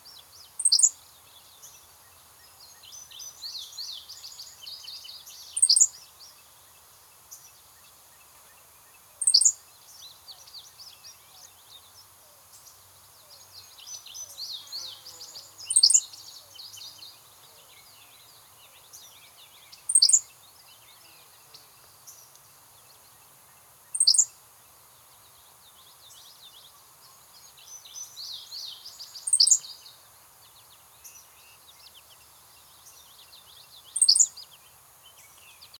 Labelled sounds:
Henslow's Sparrow (Centronyx henslowii)
- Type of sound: song